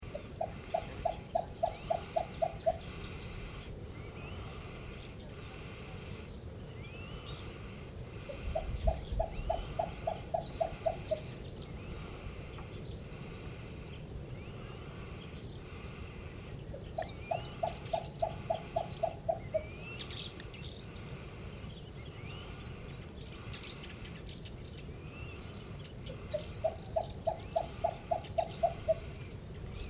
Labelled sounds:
Malagasy Coucal (Centropus toulou)
- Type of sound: call
- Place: Hotel Le Paradisier, Toliara, Madagascar
- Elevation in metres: 0
- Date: 2018-09-06 06:30